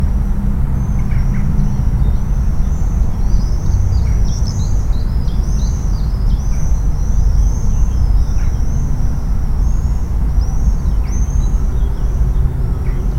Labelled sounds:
Common Swift (Apus apus)
- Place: Dziki Park Angielski na Gocławiu (near Warszawa), Warszawa, Mazowieckie, Poland
- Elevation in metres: 80
- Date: 2021-05-13 06:30